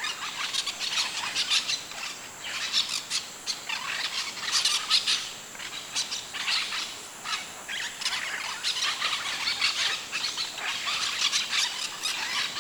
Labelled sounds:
Brown-throated Parakeet (Eupsittula pertinax)
- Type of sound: song